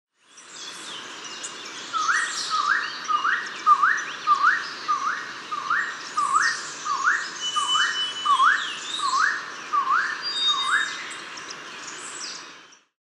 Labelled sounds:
Spotted Wood Quail (Odontophorus guttatus)
- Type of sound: song
- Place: Finca Lerida, Panama
- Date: 2015-03-04 08:00